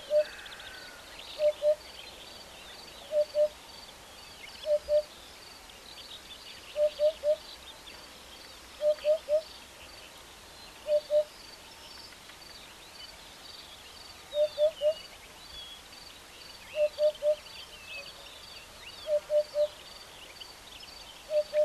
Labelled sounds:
Eurasian Hoopoe (Upupa epops)
- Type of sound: song